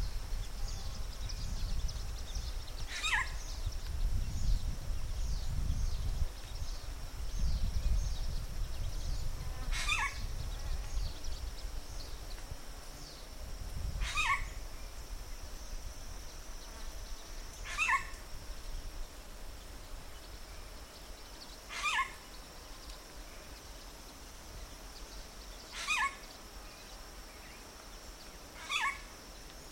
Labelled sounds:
Green Oriole (Oriolus flavocinctus)
- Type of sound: call